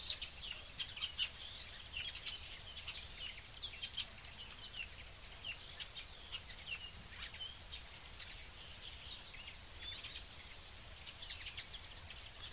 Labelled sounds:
Common Linnet (Linaria cannabina)